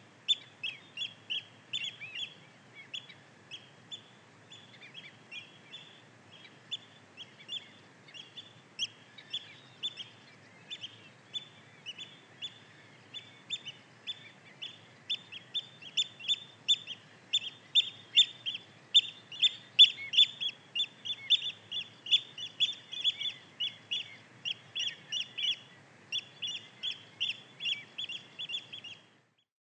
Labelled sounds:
Eurasian Oystercatcher (Haematopus ostralegus)
- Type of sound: call